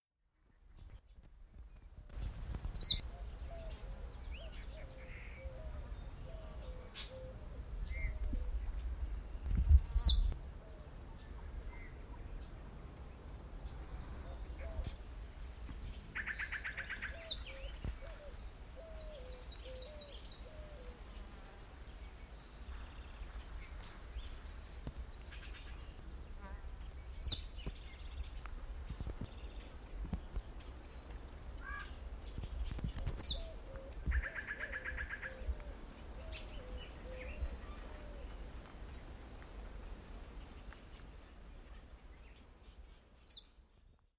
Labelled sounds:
American Yellow Warbler (Setophaga aestiva)
- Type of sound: song
- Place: Bosque del Apache NWR, Socorro county, NM. North seasonal rd, United States
- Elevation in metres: 1400
- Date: 2017-05-07 08:30
- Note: Bird (birds) sharing dense riparian shrubbery with chat and yellowthroat as background species